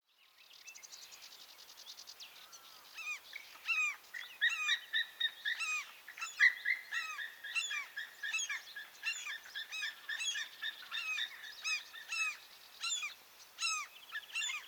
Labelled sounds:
White-tailed Eagle (Haliaeetus albicilla)
- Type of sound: flight call
- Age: adult
- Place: Skåraviken, Nyköping Municipality, Södermanlands län, Sweden
- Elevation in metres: 20
- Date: 2022-06-07
- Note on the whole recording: También llamada de alarma de gaviota cana. Grabado en un bosquete en zona abierta cerca de una gran laguna